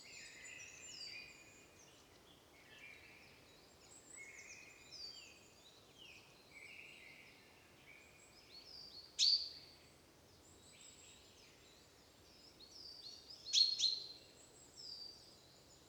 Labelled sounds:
Common Chaffinch (Fringilla coelebs)
- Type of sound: call